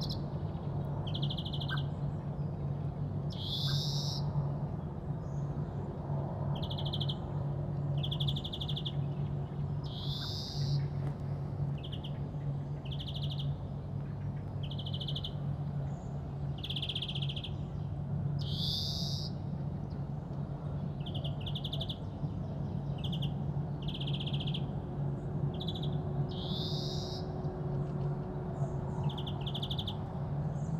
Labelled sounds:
European Greenfinch (Chloris chloris)
- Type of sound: song